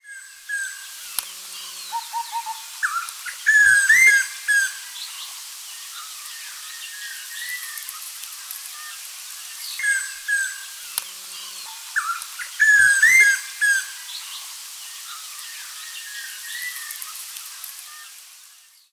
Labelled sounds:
Palani Laughingthrush (Montecincla fairbanki)
- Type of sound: call
- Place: Idukki, Kerala, India
- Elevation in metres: 1700
- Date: 2018-10-19 08:30